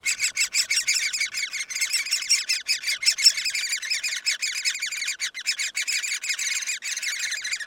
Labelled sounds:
Great Spotted Woodpecker (Dendrocopos major)
- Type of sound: begging call
- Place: Stolowe Mts. NP, Kudowa-Zdrój, kłodzki, Województwo dolnośląskie, Poland
- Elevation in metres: 750
- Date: 2023-05-30 16:00